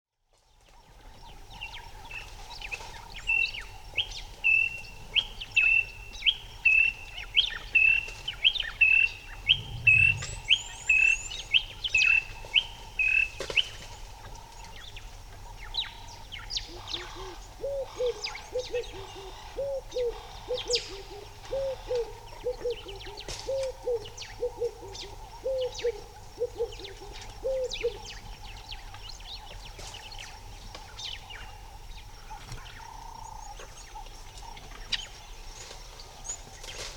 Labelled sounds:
Greater Honeyguide (Indicator indicator)
- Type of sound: song
- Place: Northern Tuli Game Reserve, Botswana
- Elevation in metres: 550
- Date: 2023-09-10 07:30
- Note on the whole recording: Long gaps between each song phrase reduced. Original file available on request